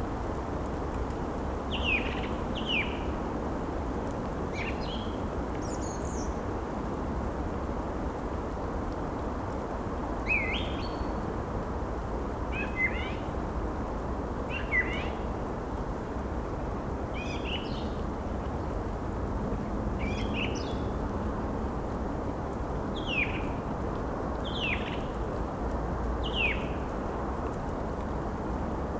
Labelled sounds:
Song Thrush (Turdus philomelos)
- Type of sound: song